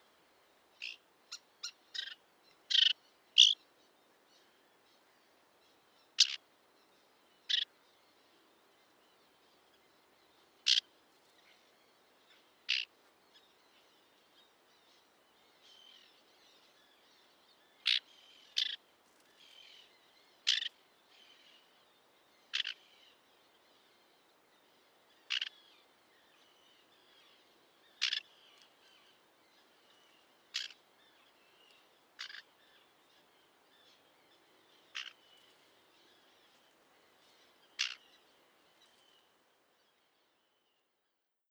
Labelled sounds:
Eurasian Reed Warbler (Acrocephalus scirpaceus)
- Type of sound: subsong